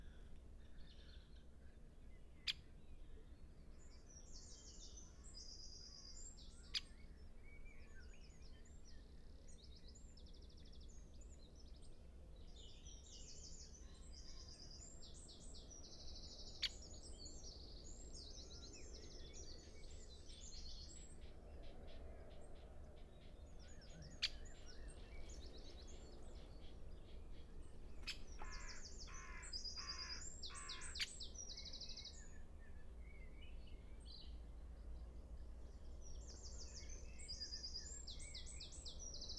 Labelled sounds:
Great Spotted Woodpecker (Dendrocopos major)
- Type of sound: call
- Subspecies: major
- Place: Ryedale District (near West Lutton), North Yorkshire, England, United Kingdom
- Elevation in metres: 110
- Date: 2024-04-10 06:53